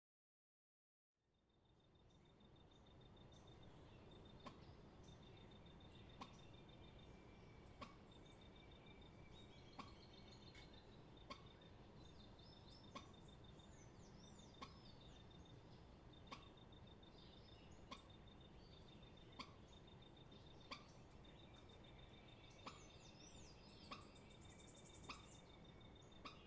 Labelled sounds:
Slaty-breasted Wood Rail (Aramides saracura)
- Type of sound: call
- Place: Hotel Simone, Itatiaia NP, Rio de Janeiro state, Brazil
- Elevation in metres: 1100
- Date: 2015-07-26 06:00
- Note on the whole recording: Full vocalisation of morning call